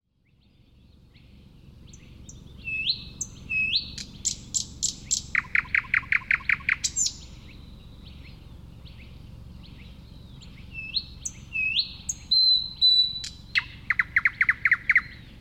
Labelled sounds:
Thrush Nightingale (Luscinia luscinia)
- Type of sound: song
- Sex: male
- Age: adult
- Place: Angarnsjöängen, Vallentuna Municipality, Stockholms län, Sweden
- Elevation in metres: 10
- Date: 2022-05-20 01:30
- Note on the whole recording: Long binaural recording of a displaying male at close range